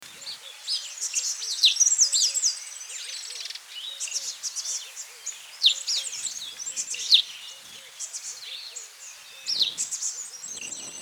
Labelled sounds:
Cape Sparrow (Passer melanurus)
- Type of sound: song
- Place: Greater Hermanus (near Stanford), Overberg District Municipality, Western Cape, South Africa
- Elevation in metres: 20
- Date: 2018-07-29 12:07
- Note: Other bird species are in this cut. The pounding down-slurred notes at, e.g., 5.6 sec. and 7.1 sec., are those of the sparrow